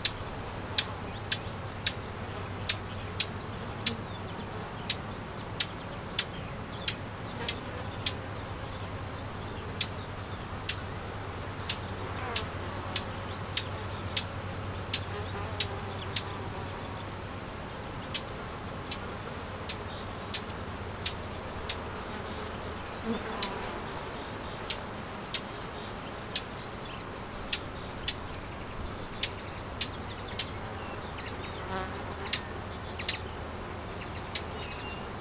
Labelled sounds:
Lesser Whitethroat (Curruca curruca)
- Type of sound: call